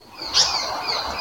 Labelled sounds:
Indian Paradise Flycatcher (Terpsiphone paradisi)
- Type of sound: call
- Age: adult
- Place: Alagarmalai R.F., Madurai, Tamil Nadu, India
- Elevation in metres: 360
- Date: 2021-11-14 17:30